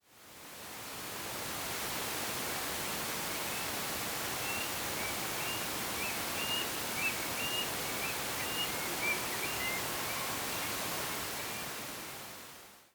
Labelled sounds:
Eurasian Stone-curlew (Burhinus oedicnemus)
- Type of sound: nocturnal flight call
- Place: Santa Maria, Mato Santo Espírito(near Tavira), Tavira, Faro, Portugal
- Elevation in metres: 30
- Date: 2020-03-12 03:00
- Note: Recorder: Zoom H1n Windscreen: Zoom WSU-1 Editing: Audacity (High-pass filter 1500Hz/6dB, sound normalized to -3dB)